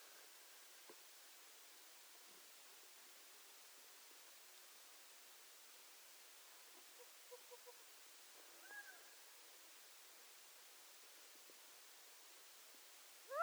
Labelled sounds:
Gambel's Quail (Callipepla gambelii)
- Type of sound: call